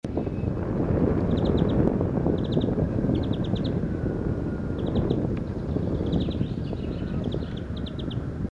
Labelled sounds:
European Greenfinch (Chloris chloris)
- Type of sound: call
- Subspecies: chloris
- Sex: male
- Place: Toky, Pidvolochys'kyi district, Ternopil's'ka oblast, Ukraine
- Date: 2016-04-03 11:31